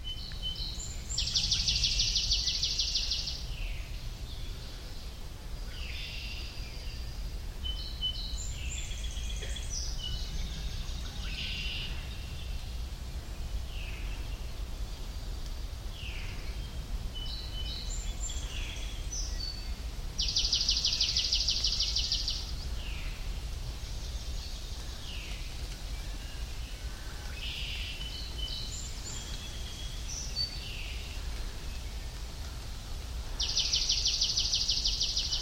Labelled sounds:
Swamp Sparrow (Melospiza georgiana)
- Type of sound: song
- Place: Millbury, Worcester, Massachusetts, United States
- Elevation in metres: 180
- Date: 2013-06-27 08:30
- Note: Same bird as my first recording